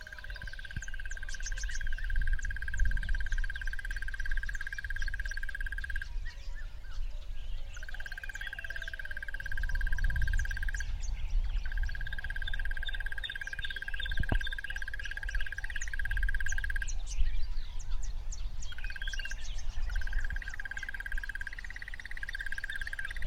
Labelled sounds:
Crested Barbet (Trachyphonus vaillantii)
- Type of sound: song
- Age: adult
- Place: Wild Fig Farm, Wild Fig Country Estate, South Africa
- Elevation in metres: 900
- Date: 2018-12-29 10:30